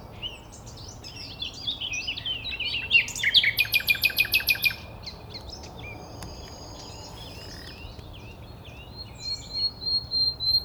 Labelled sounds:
Common Nightingale (Luscinia megarhynchos)
- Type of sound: song